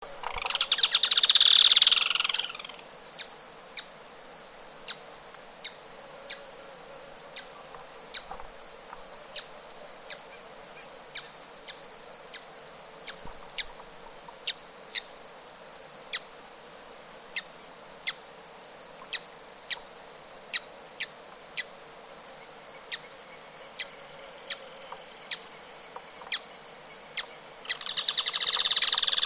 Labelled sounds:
Yellow-chinned Spinetail (Certhiaxis cinnamomeus)
- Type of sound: song
- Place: Montanha, Espírito Santo, Brazil
- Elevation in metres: 190
- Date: 2018-02-28 07:00
- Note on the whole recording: FCF2375 - Fonoteca Casa da Floresta